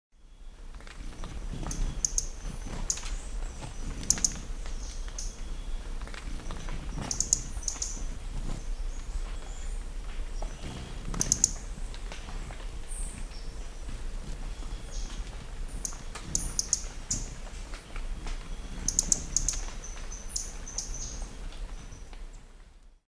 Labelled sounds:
Brown Inca (Coeligena wilsoni)
- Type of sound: alarm call
- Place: Esmeraldas: San Vicente Alto, Cordillera de Lachas, Cotacachi-Cayapas Ecological Reserve, Ecuador
- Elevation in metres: 1750
- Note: Moore et al. 2013: Bird Sounds of Ecuador DVD Foraging bird. Intervals partially shortened